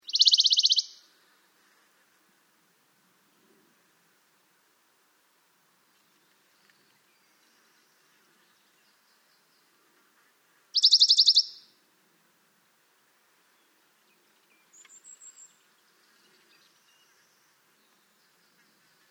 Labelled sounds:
Western Bonelli's Warbler (Phylloscopus bonelli)
- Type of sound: song
- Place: Sant Pau de la Guàrdia, Anoia, Catalunya, Spain
- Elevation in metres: 650
- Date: 2013-04-20 09:03